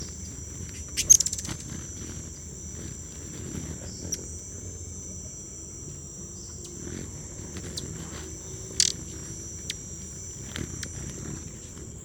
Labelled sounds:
Sparkling Violetear (Colibri coruscans)
- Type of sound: flight call
- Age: adult
- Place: Cordillera Escalera, Koepcke's Hermit feeding station, San Martin, Peru
- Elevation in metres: 750
- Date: 2022-11-07 14:00